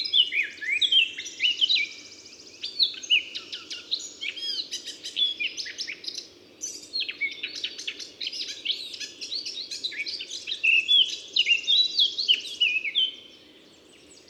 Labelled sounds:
Eurasian Blackcap (Sylvia atricapilla)
- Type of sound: song